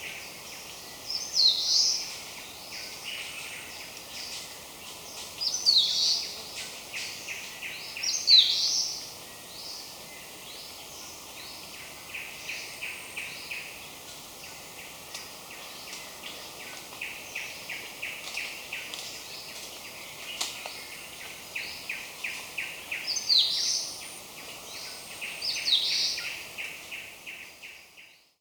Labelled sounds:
Eastern Crowned Warbler (Phylloscopus coronatus)
- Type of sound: song